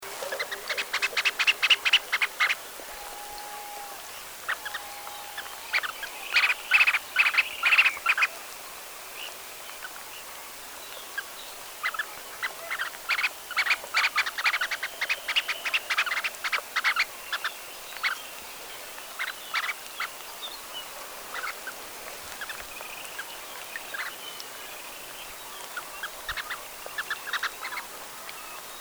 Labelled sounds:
Red Phalarope (Phalaropus fulicarius)
- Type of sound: call
- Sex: male
- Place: Gaswell Road, Barrow, North Slope Borough, Alaska, United States
- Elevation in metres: 0
- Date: 2015-06-13 00:23